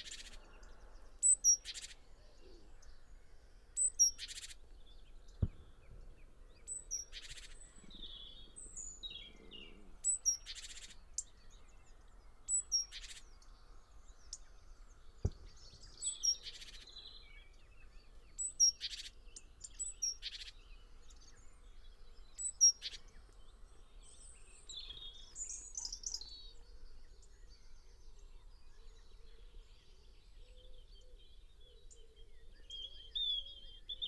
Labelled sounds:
Great Tit (Parus major)
- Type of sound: call